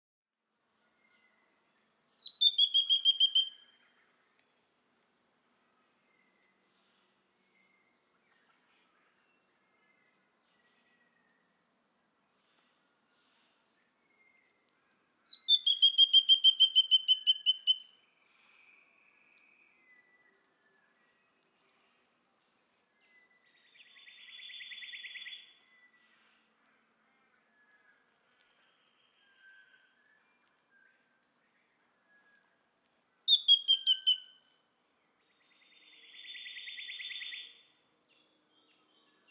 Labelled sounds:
White-throated Treecreeper (Cormobates leucophaea)
- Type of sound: call, song
- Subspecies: leucophaea
- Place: Goldie, Macedon Ranges Shire, Victoria, Australia
- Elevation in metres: 550
- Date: 2020-09-10 08:00
- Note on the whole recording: A number of song and call types. Three birds present